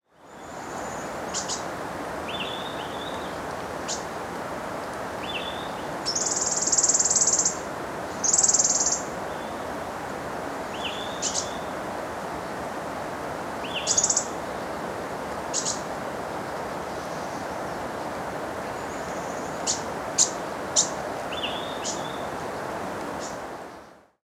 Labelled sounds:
Green-tailed Sunbird (Aethopyga nipalensis)
- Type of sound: call
- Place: near Ghopte, Bagmati, Central Region, Nepal
- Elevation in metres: 3400
- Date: 2023-03-08 08:00